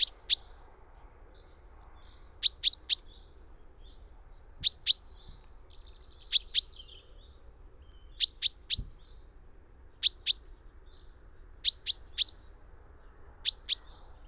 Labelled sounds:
Common Chaffinch (Fringilla coelebs)
- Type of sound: call